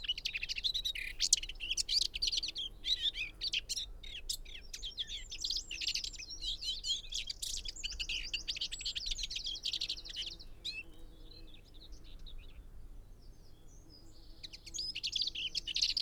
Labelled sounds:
Lesser Whitethroat (Curruca curruca)